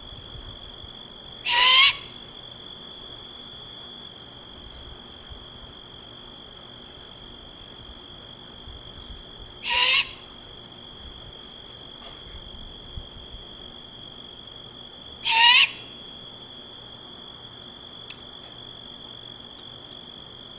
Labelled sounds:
Great Horned Owl (Bubo virginianus)
- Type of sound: begging call